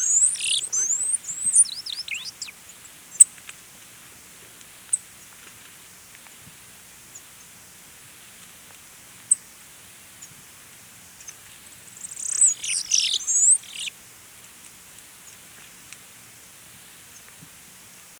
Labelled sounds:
Yellow-breasted Brushfinch (Atlapetes latinuchus)
- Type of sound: duet